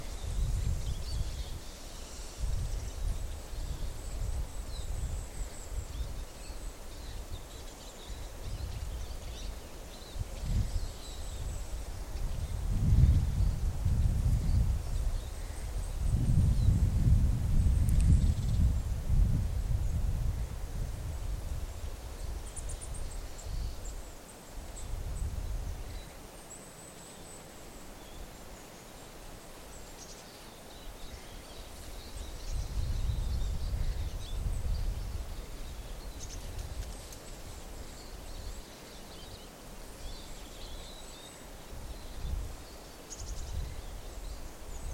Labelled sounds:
Eurasian Siskin (Spinus spinus)
- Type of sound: call
- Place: Långmyren, Skyttorp-Knypplan, Uppland, Sweden
- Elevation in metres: 50
- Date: 2014-10-05 11:00